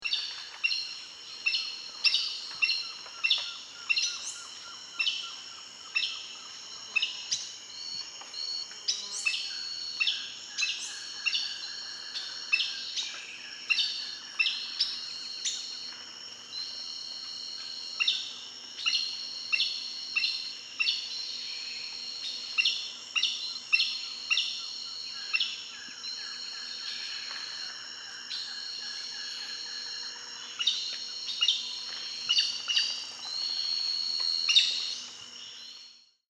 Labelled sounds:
Black-necked Aracari (Pteroglossus aracari)
- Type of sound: call
- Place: Colakreek, Para, Suriname
- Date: 2014-03-22 08:30